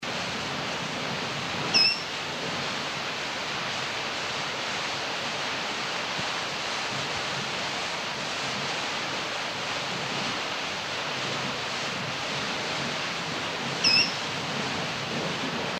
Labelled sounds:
Brown-banded Antpitta (Grallaria milleri)
- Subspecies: milleri
- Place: Reserva Natural Nacional Río Blanco, Manizales, Caldas, Cordillera Central, Colombia
- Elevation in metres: 2600
- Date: 2013-07-24 08:00